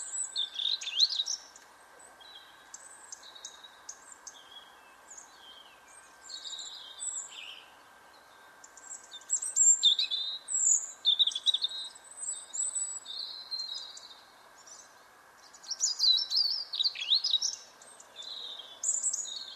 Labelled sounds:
European Robin (Erithacus rubecula)